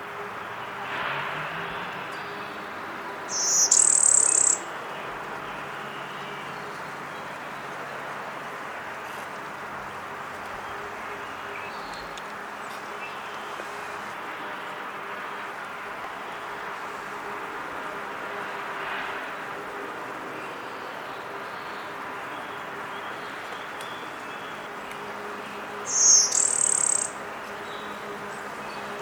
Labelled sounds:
Blue-winged Warbler (Vermivora cyanoptera)
- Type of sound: song